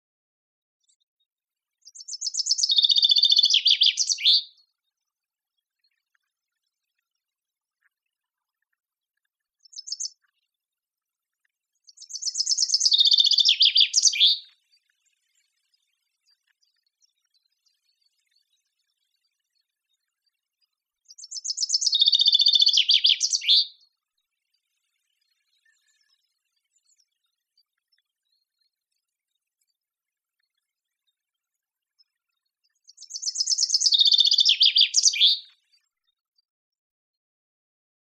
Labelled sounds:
Common Chaffinch (Fringilla coelebs)
- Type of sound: song
- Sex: male
- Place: Laarne, East Flanders, Flemish Region, Belgium
- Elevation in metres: 10
- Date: 2007-04-17 16:00
- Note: Locatie: Kalkense Meersen, Langendonk, rietboorden en sloten in hooiland